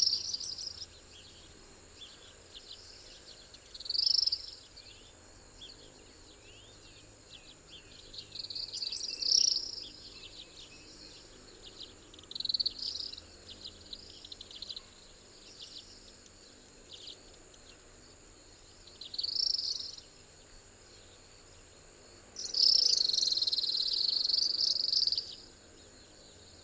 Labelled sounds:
Tropical Kingbird (Tyrannus melancholicus)
- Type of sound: song